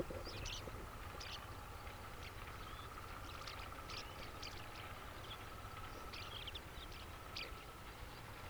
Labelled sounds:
Mongolian Short-toed Lark (Calandrella dukhunensis)
- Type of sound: call, flight call
- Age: adult
- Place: Sreenagar Upazila (near Kabutorkhola), Munshiganj District, Dhaka Division, Bangladesh
- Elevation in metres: 0
- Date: 2024-03-23 11:30
- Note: Identified from photos